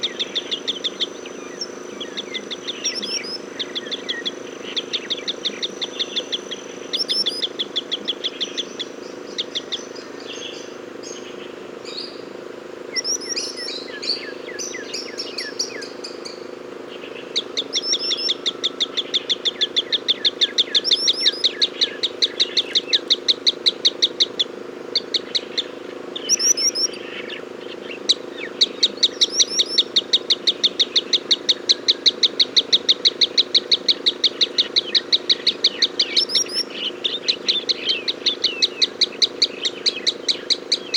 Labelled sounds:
Common Sandpiper (Actitis hypoleucos)
- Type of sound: call